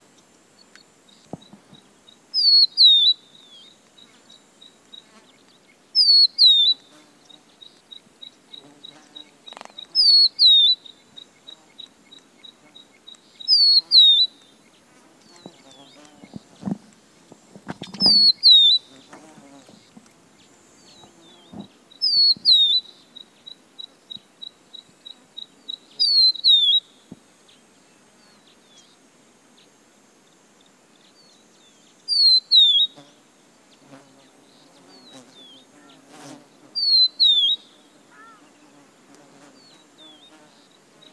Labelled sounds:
Rufous-naped Lark (Mirafra africana)
- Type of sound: call
- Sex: male
- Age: adult
- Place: Thornveld at last picnic sites, Soerdoring NR, Soutpan, South Africa
- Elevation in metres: 1200
- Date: 2022-12-19 10:30